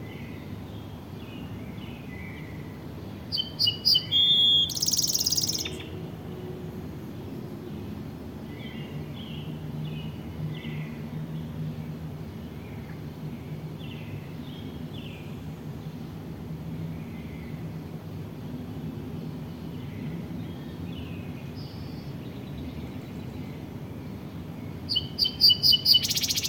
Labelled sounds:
Song Sparrow (Melospiza melodia)
- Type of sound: song